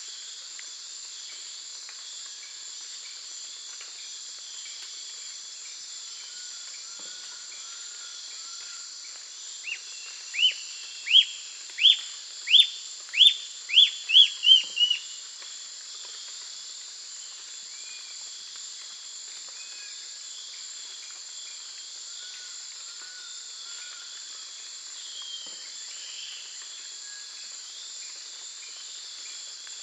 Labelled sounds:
Olivaceous Woodcreeper (Sittasomus griseicapillus)
- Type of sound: song